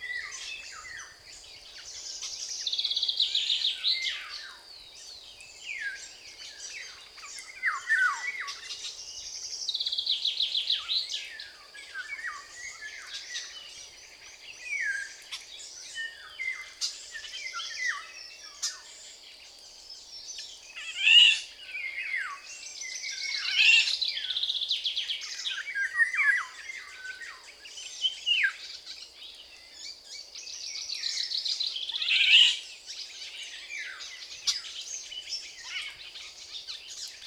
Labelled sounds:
Eurasian Golden Oriole (Oriolus oriolus)